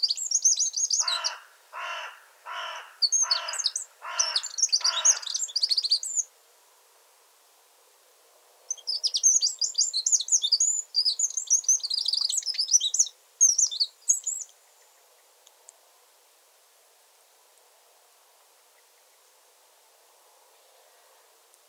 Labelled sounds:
Eurasian Wren (Troglodytes troglodytes)